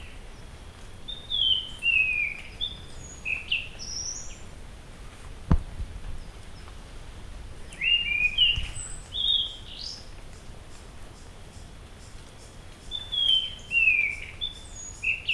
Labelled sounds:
Abyssinian Ground Thrush (Geokichla piaggiae)
- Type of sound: song
- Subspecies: kilimensis
- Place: Castle Lodge Mount Kenya, Kenya
- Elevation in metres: 2100
- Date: 2023-04-03 11:30